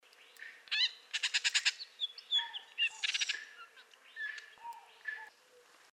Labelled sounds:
Streak-backed Oriole (Icterus pustulatus)
- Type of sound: call, song
- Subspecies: microstictus
- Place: Cañón Cieneguilla, Alamos, Sonora, MX, Mexico
- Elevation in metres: 400
- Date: 2018-05-14 06:50
- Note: nasal call, rattle, day song, rattle